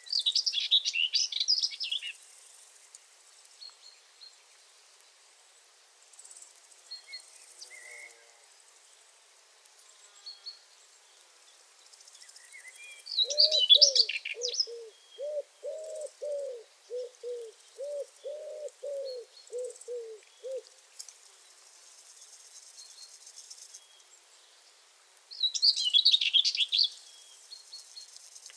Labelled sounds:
Common Whitethroat (Curruca communis)
- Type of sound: song